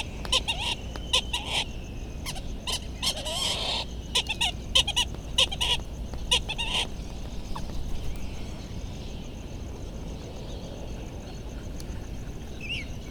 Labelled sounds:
Bonin Petrel (Pterodroma hypoleuca)